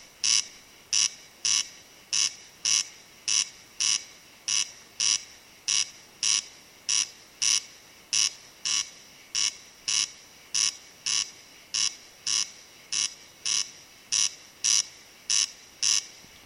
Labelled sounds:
Corn Crake (Crex crex)
- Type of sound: song